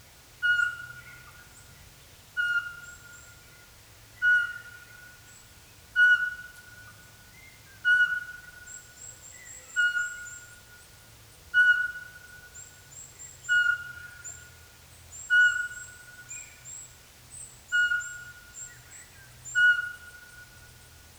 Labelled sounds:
Eurasian Pygmy Owl (Glaucidium passerinum)
- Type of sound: song
- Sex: male
- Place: Arrondissement de Dijon (near Saint-Jean-de-Bœuf), Côte-d'Or, Bourgogne-Franche-Comté, France
- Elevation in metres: 500
- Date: 2023-02-19 17:30
- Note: Approximate location